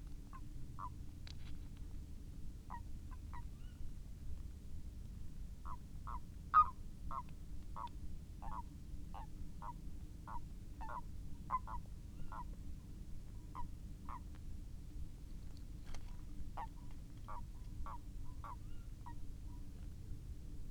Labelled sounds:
Common Toad (Bufo bufo)
- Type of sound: advertisement call